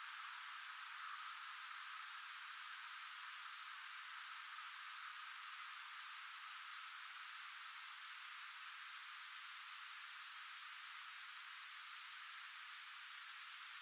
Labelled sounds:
Goldcrest (Regulus regulus)